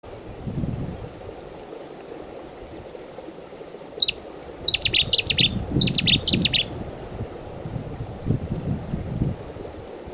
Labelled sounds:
Cetti's Warbler (Cettia cetti)
- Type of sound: song
- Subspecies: albiventris
- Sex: male
- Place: Ayteke Bi District, Aktobe, Kazakhstan
- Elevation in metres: 240
- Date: 2014-05-17 14:00